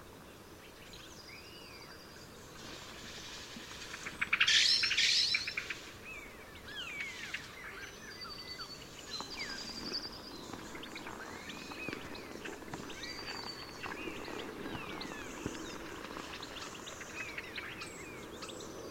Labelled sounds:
Common Starling (Sturnus vulgaris)